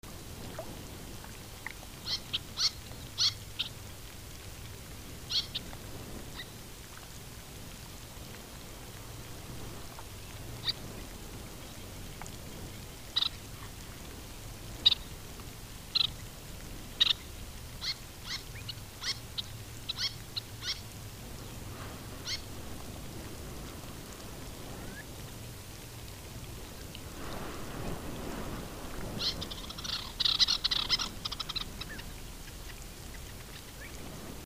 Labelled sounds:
Little Tern (Sternula albifrons)
- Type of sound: flight call
- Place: salinas de bonanza, sanlúcar de barrameda, cádiz, andalucía, Spain
- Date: 2016-06-18